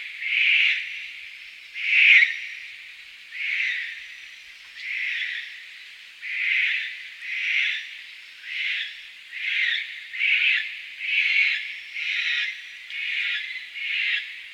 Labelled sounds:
Eastern Barn Owl (Tyto javanica)
- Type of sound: call